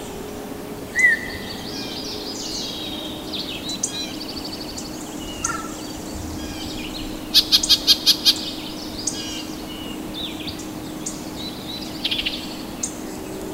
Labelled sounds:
Yellow-breasted Chat (Icteria virens)
- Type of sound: song